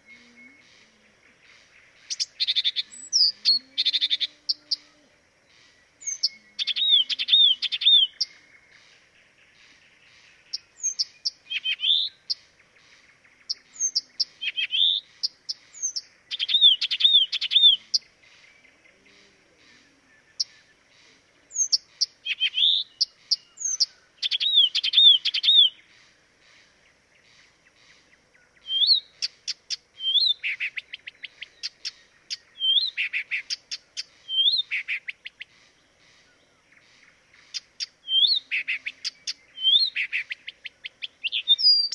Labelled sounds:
Blyth's Reed Warbler (Acrocephalus dumetorum)
- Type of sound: song